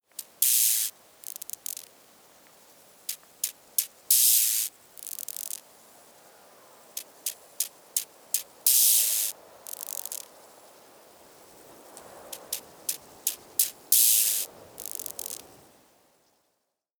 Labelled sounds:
Iberian Banded Grasshopper (Arcyptera tornosi)
- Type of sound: calling song
- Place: Puerto de la Fuenfria, Revenga, Segovia, Castilla y León, Spain
- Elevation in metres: 1800
- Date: 2017-07-14 14:45